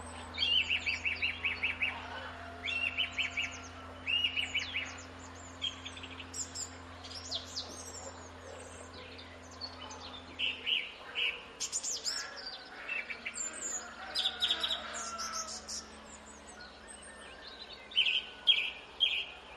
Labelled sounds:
Song Thrush (Turdus philomelos)
- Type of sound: song